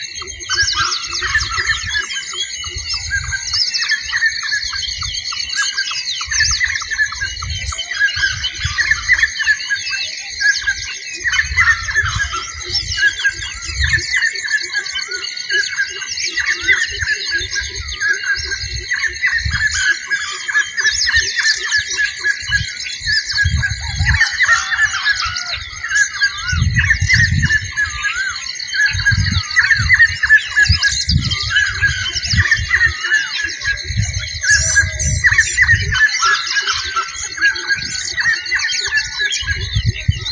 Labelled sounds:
Painted Spurfowl (Galloperdix lunulata)
- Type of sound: call
- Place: Bengaluru, Bangalore Urban, Karnataka, India
- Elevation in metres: 850
- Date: 2021-03-29 06:00
- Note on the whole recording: amplified the recording to enhance the audibility and noise reduction done. ' Bird was seen in the ideal habitat calling around 5:58am